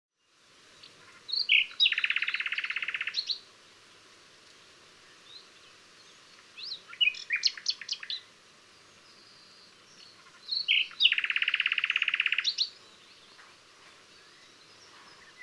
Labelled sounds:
Common Nightingale (Luscinia megarhynchos)
- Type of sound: song
- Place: Braakman, Zeeland, Netherlands
- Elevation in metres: 0
- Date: 2019-05-15 10:30